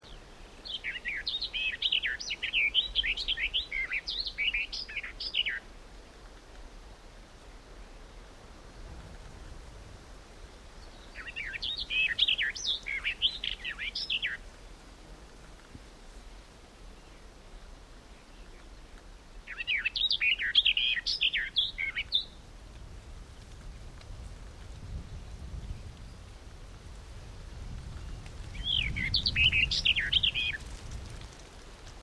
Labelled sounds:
Barred Warbler (Curruca nisoria)
- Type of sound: song
- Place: Biebrza Marshes, Poland
- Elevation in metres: 110
- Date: 2008-06-04 10:15